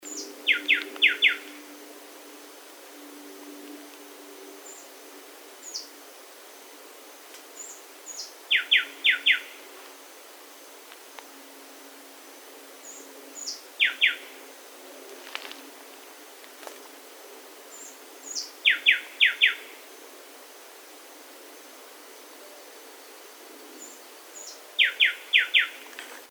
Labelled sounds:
Buff-breasted Wren (Cantorchilus leucotis)
- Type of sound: song
- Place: Puerto Lopez, Meta, Colombia
- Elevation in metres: 170
- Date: 2013-03-04 08:00